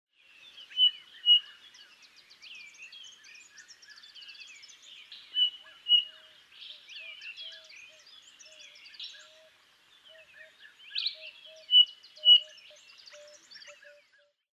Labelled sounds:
Chinspot Batis (Batis molitor)
- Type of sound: song
- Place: Mkhuze Game Reserve, Kwazulu-Natal, South Africa
- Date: 2014-11-04 07:00